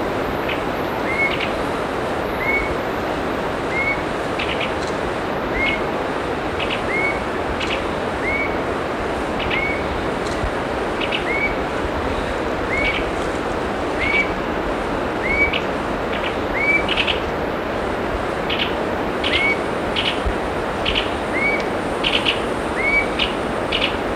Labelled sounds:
Coppery-chested Jacamar (Galbula pastazae)